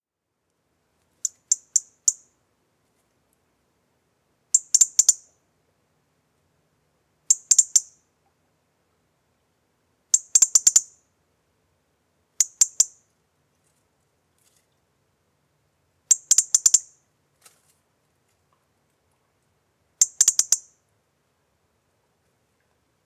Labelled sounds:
European Robin (Erithacus rubecula)
- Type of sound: call
- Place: Sönnerstgrundet, Umeå, Västerbottens län, Sweden
- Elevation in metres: 0
- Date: 2022-08-20 04:00